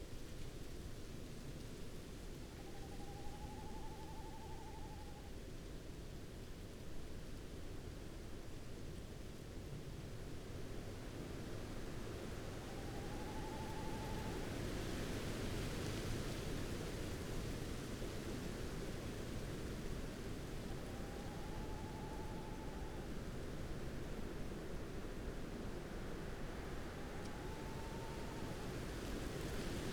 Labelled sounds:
Tawny Owl (Strix aluco)
- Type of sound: call
- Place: Ryedale District, (near Helperthorpe), North Yorkshire, England, United Kingdom
- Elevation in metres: 90
- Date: 2020-11-15 06:22